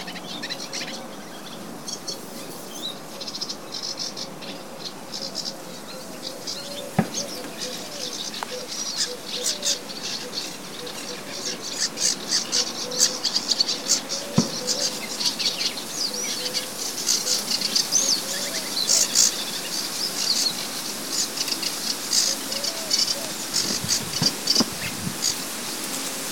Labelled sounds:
Eurasian Reed Warbler (Acrocephalus scirpaceus)
- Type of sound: song